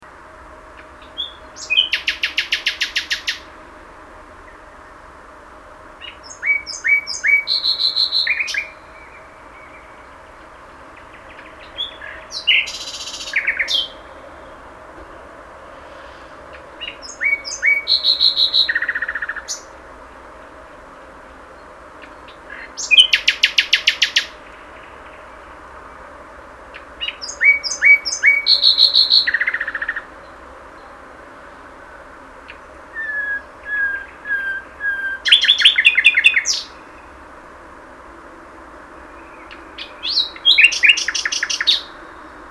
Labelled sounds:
Common Nightingale (Luscinia megarhynchos)
- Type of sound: song
- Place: Waszawa Golendzinów, Poland
- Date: 2012-05-05 00:30